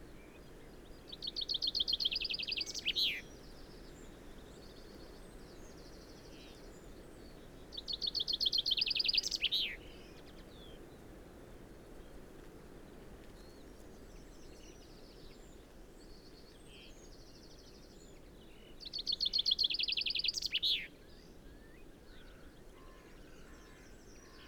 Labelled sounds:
Common Chaffinch (Fringilla coelebs)
- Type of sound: song